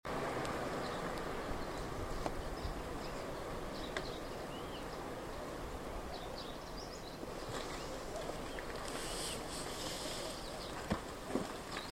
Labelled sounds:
Yemen Serin (Crithagra menachensis)
- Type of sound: call
- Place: Dhofar, Tawi Atayr, Oman
- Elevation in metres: 600
- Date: 2014-01-20 16:00
- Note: Calling softly as it sat in bare branches of a bush near the sinkhole; edited cut removing loud American voices